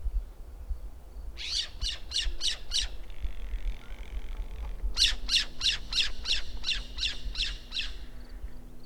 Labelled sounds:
California Scrub Jay (Aphelocoma californica)
- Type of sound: call
- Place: Antelope Valley, Sierra County, California, United States
- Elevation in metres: 1620
- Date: 2010-06-15 07:30